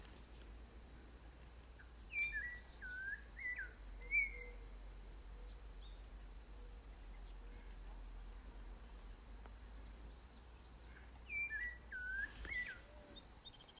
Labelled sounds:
Clay-colored Thrush (Turdus grayi)
- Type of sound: song
- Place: Buenos Aires Wildlife Refuge, Arivaca, Pima County, Arizona, United States
- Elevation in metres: 1100
- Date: 2020-05-15 18:05